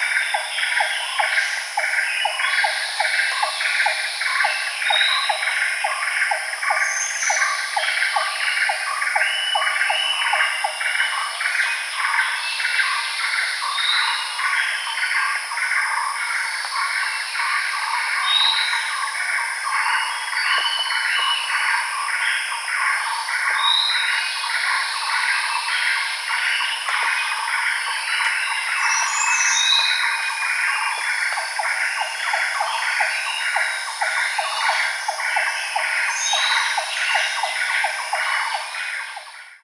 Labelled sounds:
Red-throated Barbet (Psilopogon mystacophanos)
- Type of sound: song